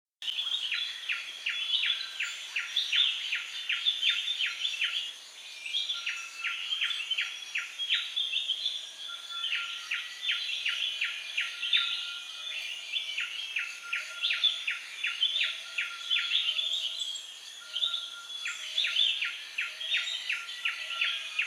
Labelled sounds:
Pin-striped Tit-Babbler (Mixornis gularis)
- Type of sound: song
- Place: Taman Negara, Nähe Headquarter, Jerantut District (near Kuala Tahan), Pahang, Malaysia
- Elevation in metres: 90
- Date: 2005-03-13 07:14
- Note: Sometimes more than 6 notes in one strophe. In German language I would call this bird "Kleiner Hämmerling"